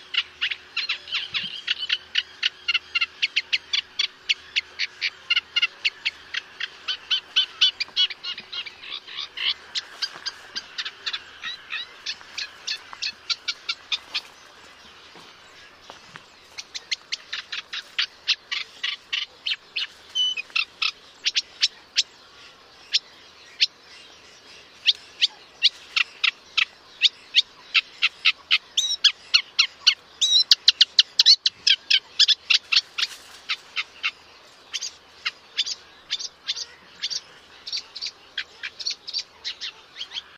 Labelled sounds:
African Reed Warbler (Acrocephalus baeticatus)
- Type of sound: song